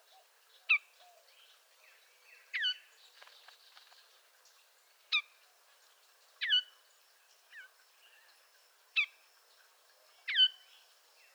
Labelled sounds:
Bullock's Oriole (Icterus bullockii)
- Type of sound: call